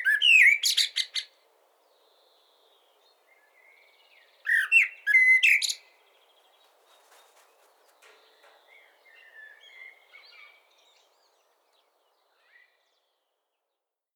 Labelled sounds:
Common Blackbird (Turdus merula)
- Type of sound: song